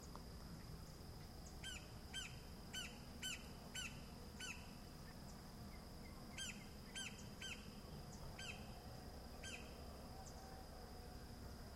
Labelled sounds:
Fernandina's Flicker (Colaptes fernandinae)
- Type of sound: call
- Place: E side of Palpite, north of Playa Larga, Zapata, Cuba
- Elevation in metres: 3
- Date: 2010-12-07 08:06
- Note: call of single bird perched high